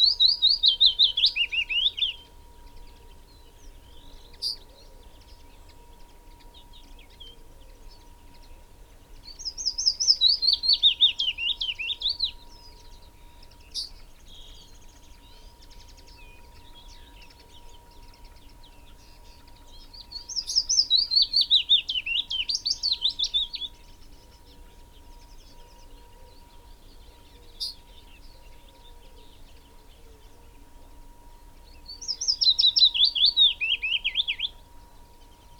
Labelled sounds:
Willow Warbler (Phylloscopus trochilus)
- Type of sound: song